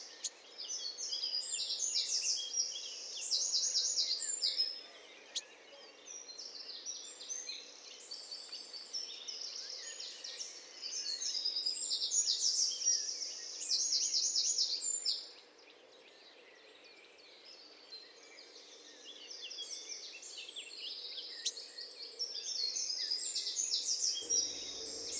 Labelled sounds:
Marsh Warbler (Acrocephalus palustris)